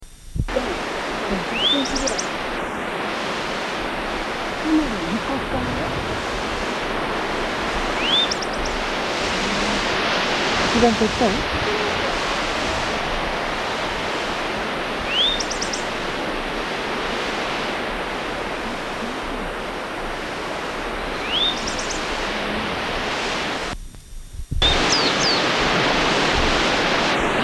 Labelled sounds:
Grey Bunting (Emberiza variabilis)
- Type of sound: song
- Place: Yatsugatake Mountains, Nagano Prefecture, Honshu, Japan